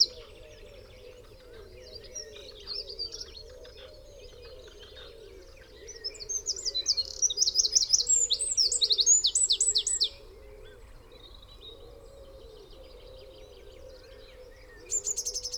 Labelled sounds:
Eurasian Wren (Troglodytes troglodytes)
- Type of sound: song